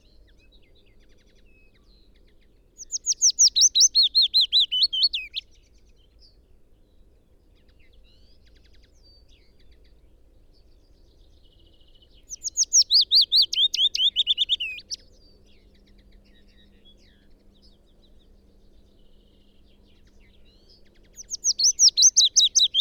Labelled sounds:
Willow Warbler (Phylloscopus trochilus)
- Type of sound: song